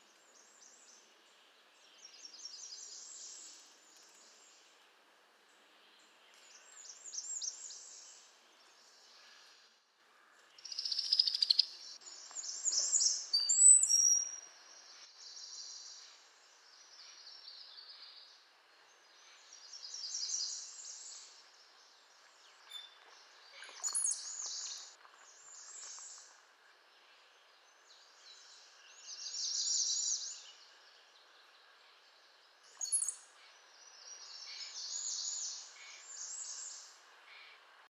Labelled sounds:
Brown-headed Cowbird (Molothrus ater)